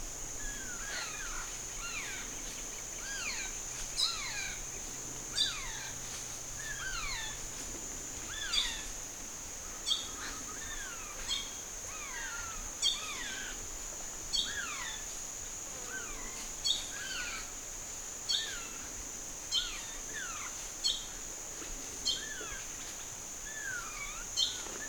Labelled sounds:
Capuchin Babbler (Turdoides atripennis)
- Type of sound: song
- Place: Kalakpa Forest, Ghana
- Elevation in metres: 70
- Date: 2018-02-16 10:30